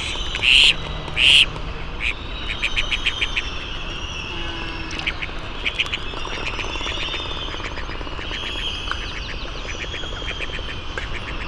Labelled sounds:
Laysan Duck (Anas laysanensis)
- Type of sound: call